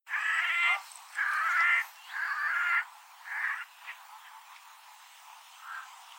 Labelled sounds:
Red-necked Grebe (Podiceps grisegena)
- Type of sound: song
- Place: Wijk bij Duurstede, Wijk bij Duurstede, Utrecht, Netherlands
- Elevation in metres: 10
- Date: 2013-06-09 14:00
- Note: Bird displaying to podiceps cristatus